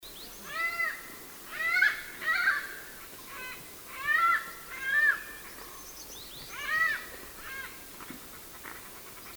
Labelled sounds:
Malabar Grey Hornbill (Ocyceros griseus)
- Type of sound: call
- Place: Sancordem VP (near Surla), South Goa, Goa, India
- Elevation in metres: 130
- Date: 2014-05-09 08:00